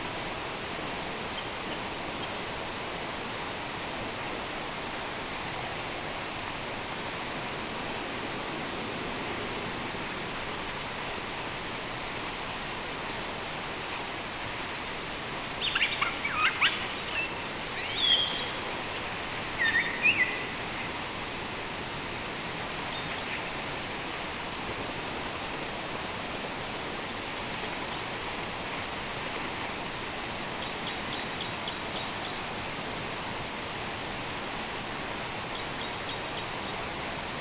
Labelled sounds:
Siberian Jay (Perisoreus infaustus)
- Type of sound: subsong
- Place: Muddus, Gällivare, Norrbottens län, Sweden
- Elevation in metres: 380
- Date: 2017-04-05 14:00
- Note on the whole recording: Song or subsong heard 00:01, 00:56, 01:34, 01:59 with long pauses between